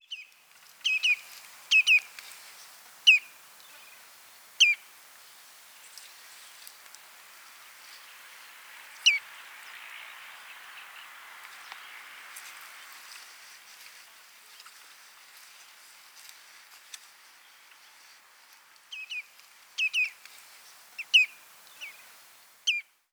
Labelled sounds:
Lesser Yellowlegs (Tringa flavipes)
- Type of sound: call, flight call
- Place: Desembocadura del rio Maipo, Chile
- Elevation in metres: 0
- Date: 2023-03-01 09:00
- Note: ZOOM0015Tr1Pitotoy Chico Llamadas.wav